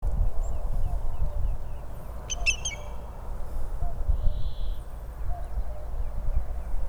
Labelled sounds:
Common Greenshank (Tringa nebularia)
- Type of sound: flight call
- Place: Surgutsky District, Khanty-Mansiyskiy avtonomnyy okrug, Russian Federation
- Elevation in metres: 80
- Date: 2018-06-02 12:00